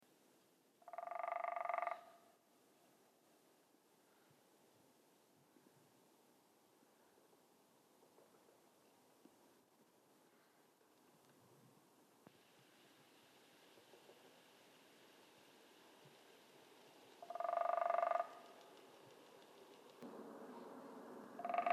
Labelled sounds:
Arizona Woodpecker (Leuconotopicus arizonae)
- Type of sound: drumming
- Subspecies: arizonae
- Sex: male
- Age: adult
- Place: Cave Creek Canyon, Main Fork, Chiricahua Mountains, Cochise County, Arizona, United States
- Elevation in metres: 1500
- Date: 2021-01-02 12:00
- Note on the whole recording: male drumming on sycamore snag, about 15 cm diameter, 20 m up; intervals shortened at 0:12, 0:20, 1:22, 3:03, 14:17 as I moved closer or dealt with passing vehicles, planes; overall, the bird was drumming much of the time for almost two hours and perhaps longer, astounding for a bird that I have almost never found drumming; another bird was drumming at least briefly nearby before these recordings were made; variable at times, perhaps not a surprise given the amount of drumming; other birds were in the general area but none appeared when I was watching; first of two recordings, the other being XC700943